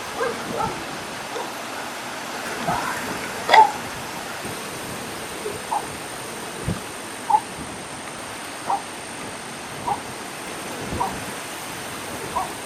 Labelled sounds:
Stripe-backed Bittern (Ixobrychus involucris)
- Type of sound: call
- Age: adult
- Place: Rio Grande, Rio Grande do Sul, Brazil
- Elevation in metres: 10
- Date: 2021-11-11 14:34